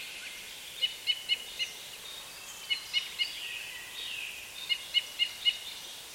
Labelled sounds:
Red Crossbill (Loxia curvirostra)
- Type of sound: call
- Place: Tärnan, Stockholms län, Sweden
- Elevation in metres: 50
- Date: 2018-04-28 07:00
- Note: The original mystery was: "Which Loxia?"